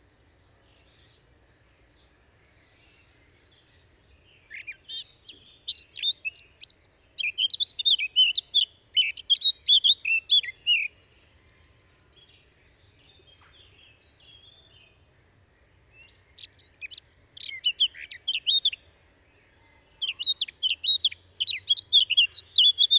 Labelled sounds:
Eurasian Blackcap (Sylvia atricapilla)
- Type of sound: song